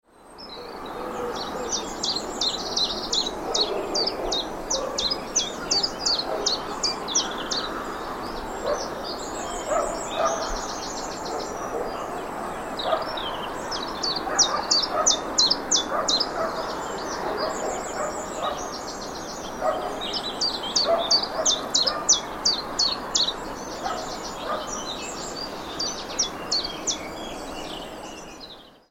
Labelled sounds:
Common Chiffchaff (Phylloscopus collybita)
- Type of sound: song
- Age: adult
- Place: Sisalde, Ames, A Coruña, Galicia, Spain
- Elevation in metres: 30
- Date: 2021-03-21 08:00